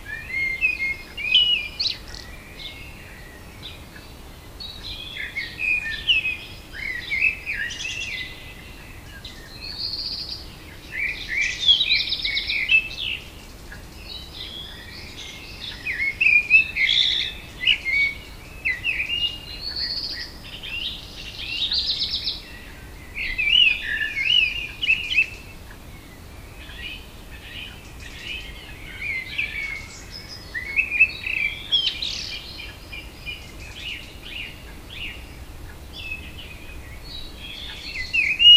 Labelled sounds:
Common Blackbird (Turdus merula)
- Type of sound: song